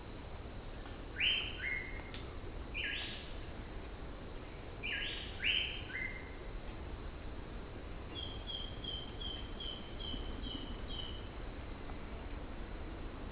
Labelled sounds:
Tagula Honeyeater (Microptilotis vicina)
- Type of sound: song
- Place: Tagula Island., Milne Bay Province, Papua New Guinea
- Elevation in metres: 300
- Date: 2017-05-06 10:00